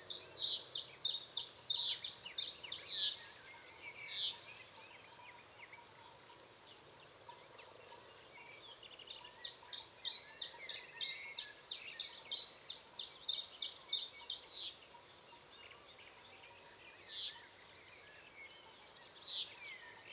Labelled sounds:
Common Chiffchaff (Phylloscopus collybita)
- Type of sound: song